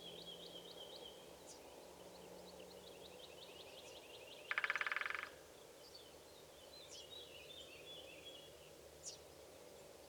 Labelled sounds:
Great Spotted Woodpecker (Dendrocopos major)